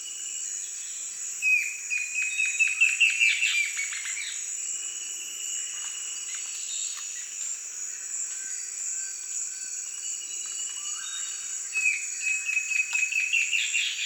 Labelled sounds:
Spix's Warbling Antbird (Hypocnemis striata)
- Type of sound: song